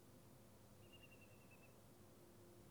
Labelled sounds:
Eurasian Whimbrel (Numenius phaeopus)
- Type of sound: call, nocturnal flight call
- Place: Landerneau, Finistère, Bretagne, France
- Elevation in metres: 70
- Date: 2022-04-23 03:30